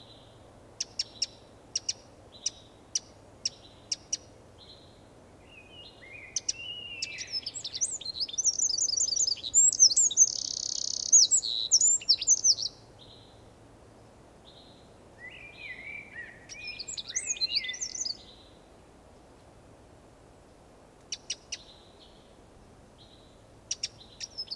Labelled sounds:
Eurasian Wren (Troglodytes troglodytes)